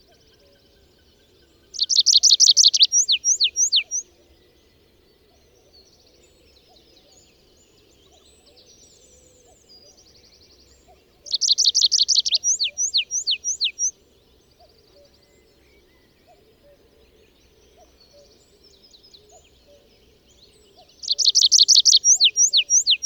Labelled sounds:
Tree Pipit (Anthus trivialis)
- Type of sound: song